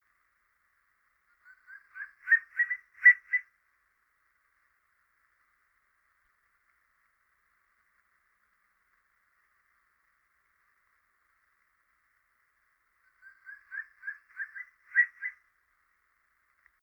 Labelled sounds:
Wing-barred Piprites (Piprites chloris)
- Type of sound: song
- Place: Reserva Natural La Isla Escondida, Colombia
- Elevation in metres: 850
- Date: 2017-03-20 12:30